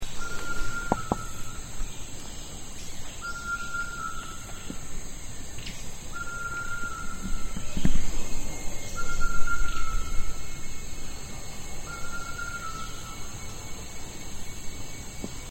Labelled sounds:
Indian Cuckoo (Cuculus micropterus)
- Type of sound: call
- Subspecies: concretus
- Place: Rainforest Discovery Centre, Sandakan, Sabah, Malaysia
- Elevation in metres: 50
- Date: 2016-01-29 11:00